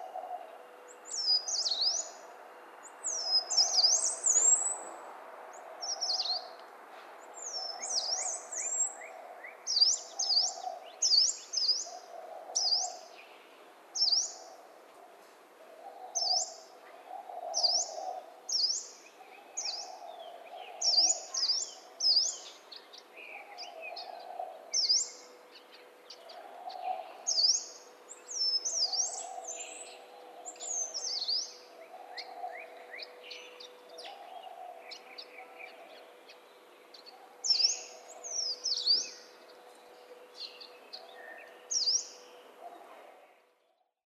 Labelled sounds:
Yellow-browed Warbler (Phylloscopus inornatus)